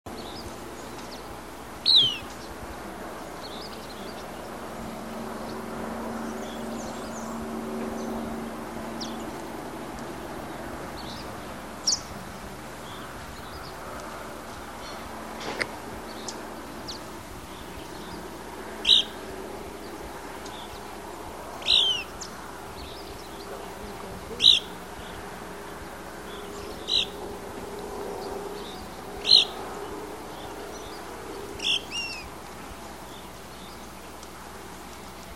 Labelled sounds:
Mountain Elaenia (Elaenia frantzii)
- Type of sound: dawn song
- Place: Near Alberque de Montana, Carretera Interamericana, San Jose, Costa Rica
- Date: 1993-11-24
- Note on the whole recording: Score for entire song (notes vary)